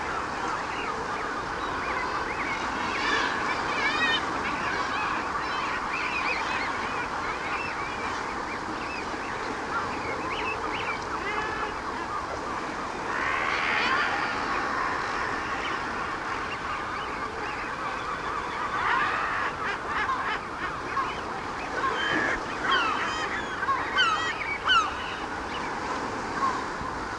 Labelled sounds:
Common Murre (Uria aalge)